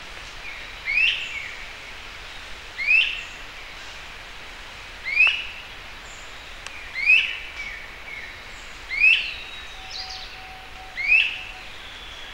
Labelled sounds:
Great Crested Flycatcher (Myiarchus crinitus)
- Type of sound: call
- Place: Bonampak, Chiapas, Mexico
- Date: 2003-04-10 11:00
- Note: ID certainty 70%. (Archiv. tape 165 side A track 23 seq. A)